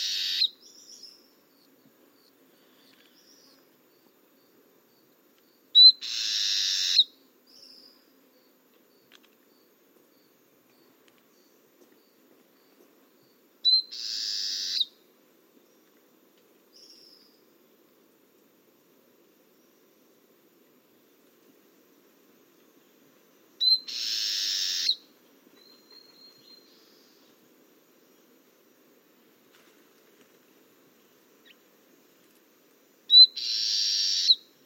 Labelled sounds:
Ochre-rumped Antbird (Drymophila ochropyga)
- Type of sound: song